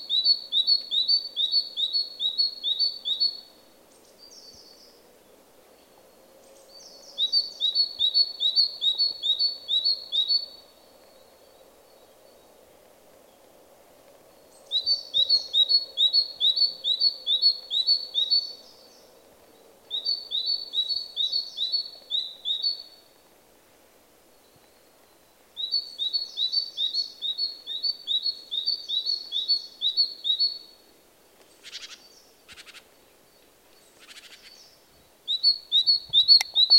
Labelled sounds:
Great Tit (Parus major)